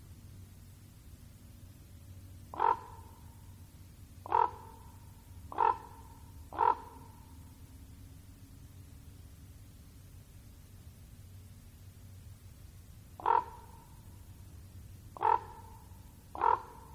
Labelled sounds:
Northern Raven (Corvus corax)
- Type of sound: call